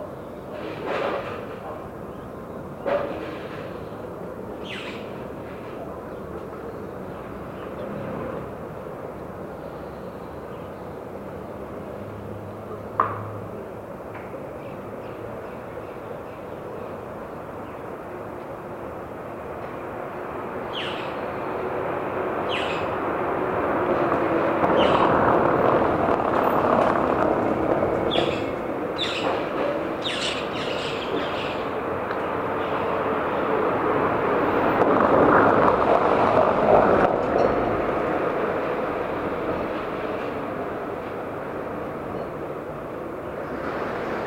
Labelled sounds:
Boat-billed Flycatcher (Megarynchus pitangua)
- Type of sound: call